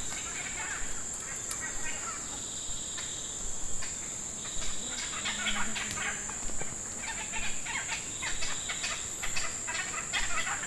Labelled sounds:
Swamp Palm Bulbul (Thescelocichla leucopleura)
- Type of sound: song